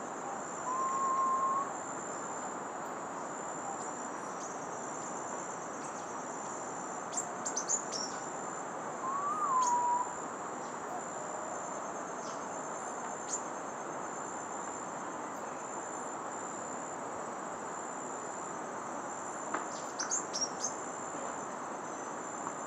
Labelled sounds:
Green Broadbill (Calyptomena viridis)